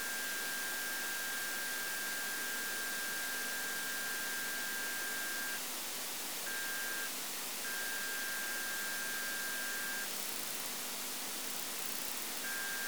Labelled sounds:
Italian Ornate Bush-cricket (Metaplastes pulchripennis)
- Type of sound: calling song